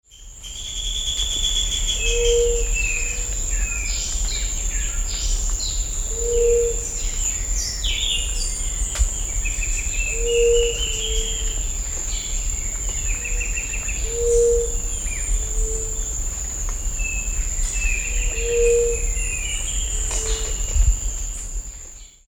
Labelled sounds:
Pallid Dove (Leptotila pallida)
- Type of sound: duet
- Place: Esmeraldas: Playa de Oro, village and vicinity, Río Santiago, Ecuador
- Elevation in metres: 60
- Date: 1997-12-03